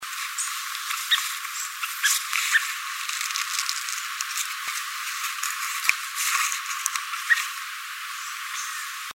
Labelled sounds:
Shear-tailed Grey Tyrant (Muscipipra vetula)
- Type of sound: song
- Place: Itatiaia NP, RJ, Brazil
- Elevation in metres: 2000
- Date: 2006-06-25 10:00